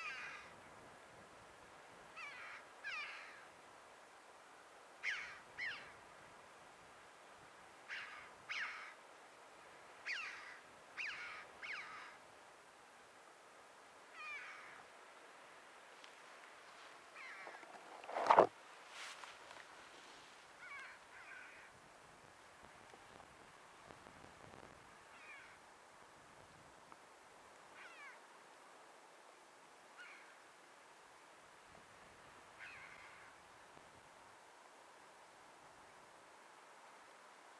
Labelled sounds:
Red-billed Chough (Pyrrhocorax pyrrhocorax)